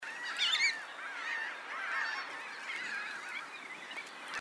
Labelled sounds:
American Golden Plover (Pluvialis dominica)
- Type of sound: flight call
- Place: East Jetty, Cameron Par., LA, United States
- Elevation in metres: 0
- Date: 2015-04-20 17:30
- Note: Flight call given as I approached and the bird took off from gravel parking lot by beach